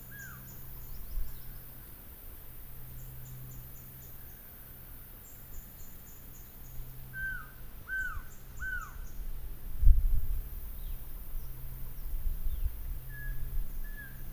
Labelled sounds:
Black-throated Trogon (Trogon rufus)
- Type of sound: song